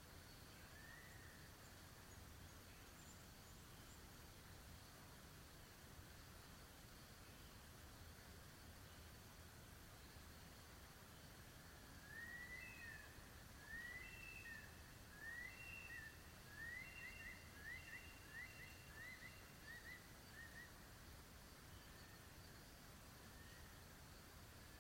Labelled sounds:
Bush Stone-curlew (Burhinus grallarius)
- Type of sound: song